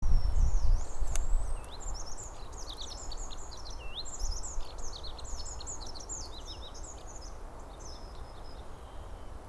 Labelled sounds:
Olive-backed Pipit (Anthus hodgsoni)
- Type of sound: song
- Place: Noyabrsk, Gorod Noyabr'sk, Yamalo-Nenetskiy, Russian Federation
- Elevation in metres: 100
- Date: 2018-06-11 07:30